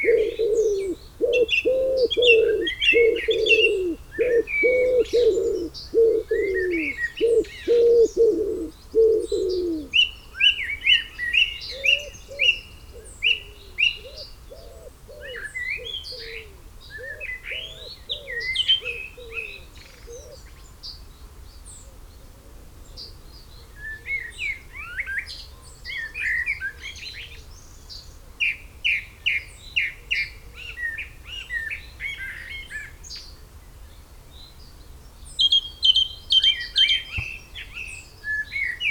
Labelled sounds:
Common Wood Pigeon (Columba palumbus)